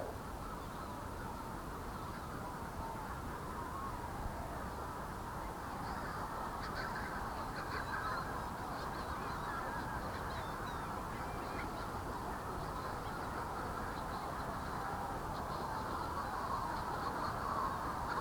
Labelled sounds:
Manx Shearwater (Puffinus puffinus)